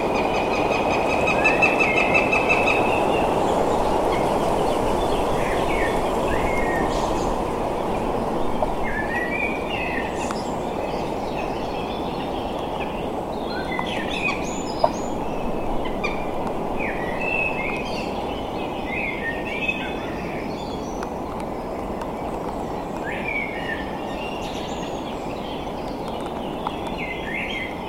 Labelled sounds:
Northern Goshawk (Accipiter gentilis)
- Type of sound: call